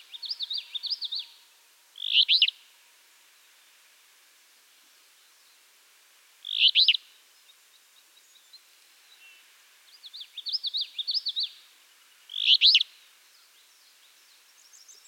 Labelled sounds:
Alder Flycatcher (Empidonax alnorum)
- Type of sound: song